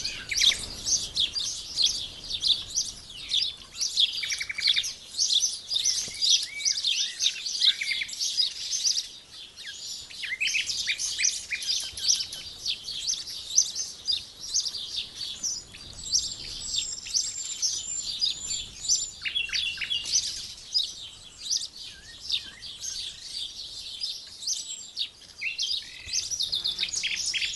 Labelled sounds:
House Sparrow (Passer domesticus)